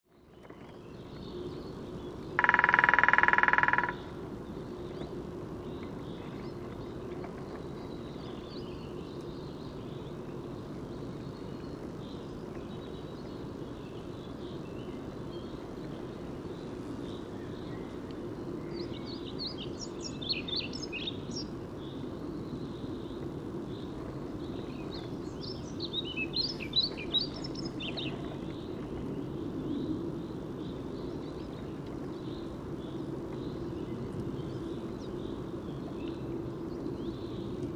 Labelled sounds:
Grey-headed Woodpecker (Picus canus)
- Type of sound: drumming
- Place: Viernheimer Heide, Germany
- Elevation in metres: 97
- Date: 2011-04-19 14:40
- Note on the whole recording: two bursts of drumming with the usual lenghthy pause in between